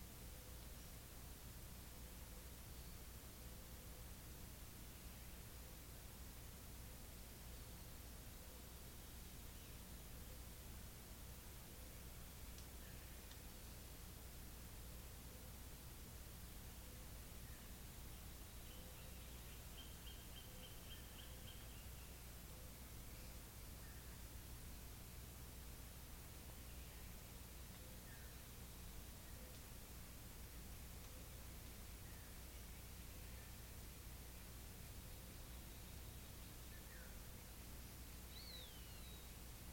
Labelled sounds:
Roadside Hawk (Rupornis magnirostris)